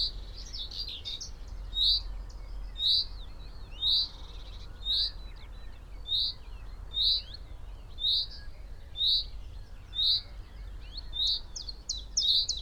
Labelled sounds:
Common Chiffchaff (Phylloscopus collybita)